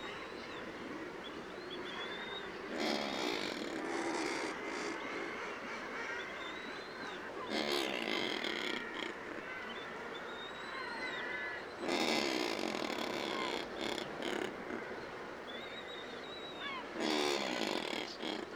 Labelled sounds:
Razorbill (Alca torda)
- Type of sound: call